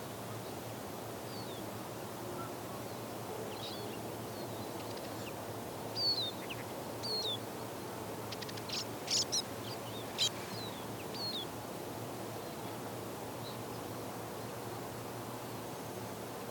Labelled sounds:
Eurasian Siskin (Spinus spinus)
- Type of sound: flight call
- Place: Essen, Antwerpen, Vlaanderen, Belgium
- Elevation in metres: 30
- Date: 2018-10-10 00:00